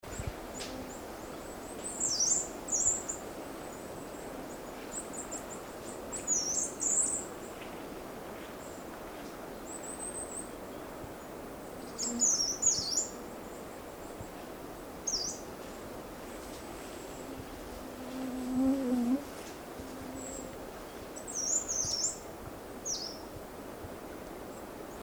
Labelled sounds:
Yellow-browed Warbler (Phylloscopus inornatus)
- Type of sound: song, (sub)song
- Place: Örskär, Uppland, Sweden
- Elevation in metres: 2
- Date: 2010-09-19 10:15